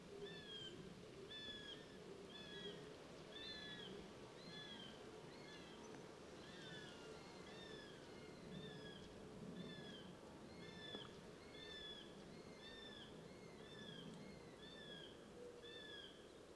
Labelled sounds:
Eurasian Sparrowhawk (Accipiter nisus)
- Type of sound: begging call
- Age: juvenile
- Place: Saint-Cyr, Vienne, Nouvelle-Aquitaine, France
- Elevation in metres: 130
- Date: 2017-07-30 09:00
- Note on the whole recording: 2 flying juveniles